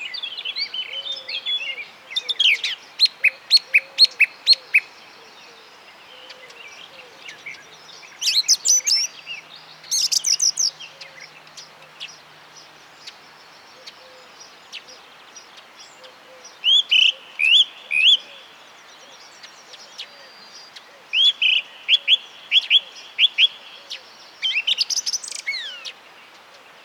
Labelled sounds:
Song Thrush (Turdus philomelos)
- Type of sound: song